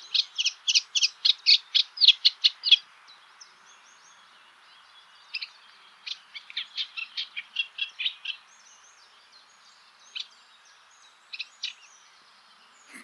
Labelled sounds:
Eurasian Reed Warbler (Acrocephalus scirpaceus)
- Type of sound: song